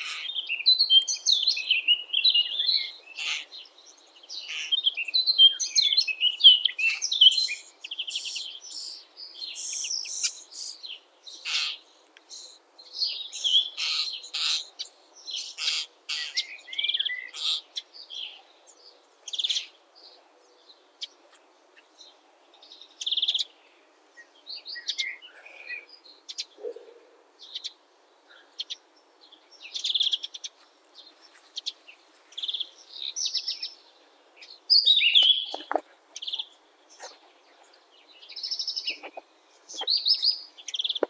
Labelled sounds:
Common Starling (Sturnus vulgaris)
- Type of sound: song